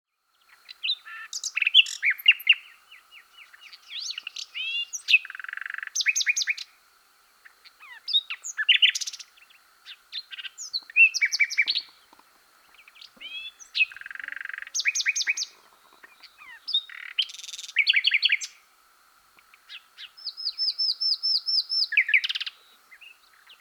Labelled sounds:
Common Nightingale (Luscinia megarhynchos)
- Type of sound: song
- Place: Campo de Belchite (near Codo), Zaragoza, Aragón, Spain
- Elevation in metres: 280
- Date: 2017-04-28 21:00
- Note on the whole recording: excerpt from longer recording